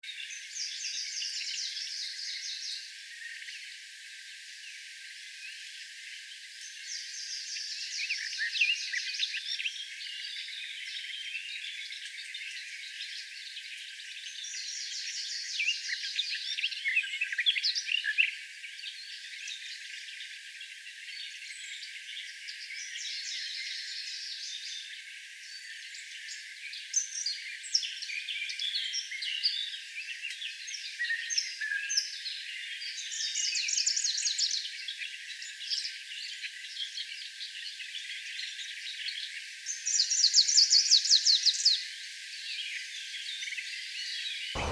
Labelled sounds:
Greenish Warbler (Phylloscopus trochiloides)
- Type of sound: song
- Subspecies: viridanus
- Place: Cheboksary, gorod Cheboksary, Республика Чувашская - Чувашия, Russian Federation
- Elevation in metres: 190
- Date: 2016-05-21 08:00